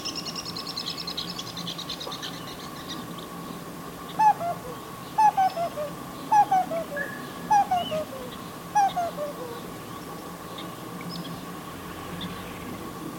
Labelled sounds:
White-throated Tapaculo (Scelorchilus albicollis)
- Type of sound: song
- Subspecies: albicollis
- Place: Algarrobo, San Antonio Province, Valparaíso, Chile
- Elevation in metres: 30
- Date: 2024-01-17 18:00